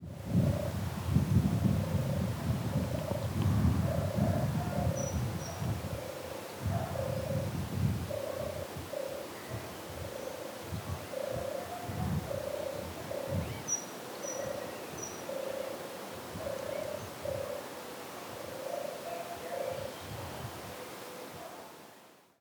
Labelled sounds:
European Turtle Dove (Streptopelia turtur)
- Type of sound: song
- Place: Lagoa da Aldeia Nova, Vila Real de Santo António, Faro, Portugal
- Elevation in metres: 0
- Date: 2022-06-18 07:05